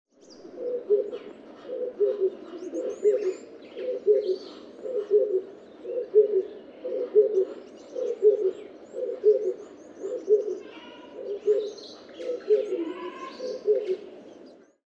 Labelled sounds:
Red-eyed Dove (Streptopelia semitorquata)
- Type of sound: call
- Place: Lake Awassa, Ethiopia
- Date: 2015-12-17 11:00